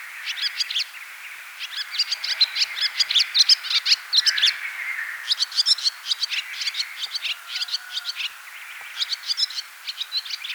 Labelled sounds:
Barn Swallow (Hirundo rustica)
- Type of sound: song